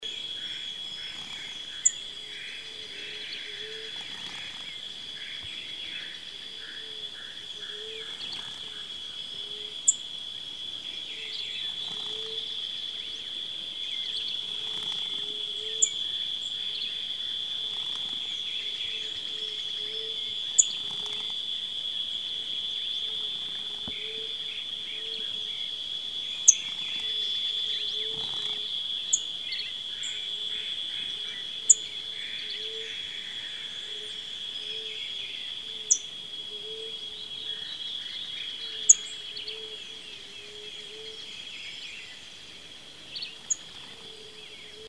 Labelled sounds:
Rufous-collared Sparrow (Zonotrichia capensis)
- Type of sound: call
- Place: Salta: Gallinato, 1370 m, Argentina
- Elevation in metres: 1360
- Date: 2021-12-10 06:29
- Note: Preened incessantly. At intervals fluttered spread tail, but apparently not wings. Called sporadically. Distance 4 m